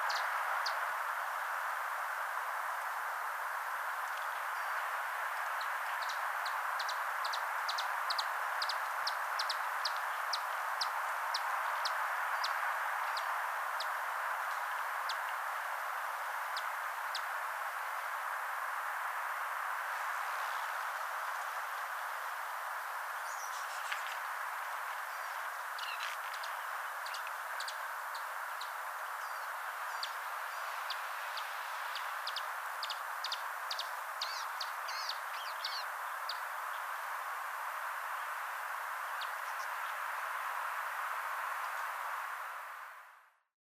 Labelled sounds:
Lucifer Sheartail (Calothorax lucifer)
- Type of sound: call